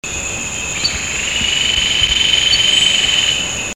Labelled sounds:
Golden-collared Woodpecker (Veniliornis cassini)
- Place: Bakhuys mountains, Suriname
- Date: 2006-05-01